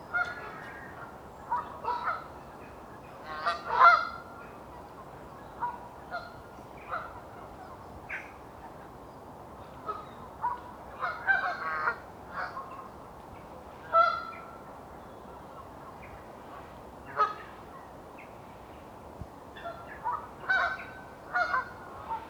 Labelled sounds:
Canada Goose (Branta canadensis)
- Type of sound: call